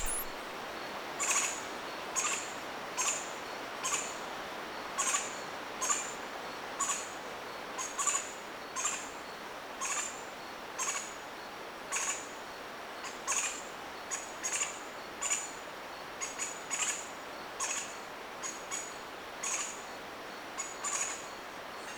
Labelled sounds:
Crimson-crested Woodpecker (Campephilus melanoleucos)
- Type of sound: call, flight call
- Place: Parque Regional Barbas-Bremen, Filandia, Quindio. Sector Barbas, Colombia
- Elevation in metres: 1800
- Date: 2009-03-20 07:30
- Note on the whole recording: Ref: PNR Barbas 002B 0118. Llamados en interior de bosque a 55m del mic. Bosque montano bajo. Vocalización Natural. Grabaciones realizadas junto con Pedro Jose Cardona Camacho